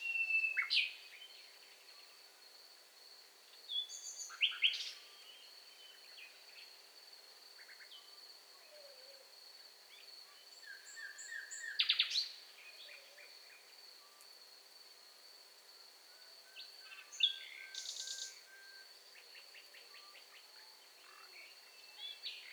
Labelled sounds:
Common Nightingale (Luscinia megarhynchos)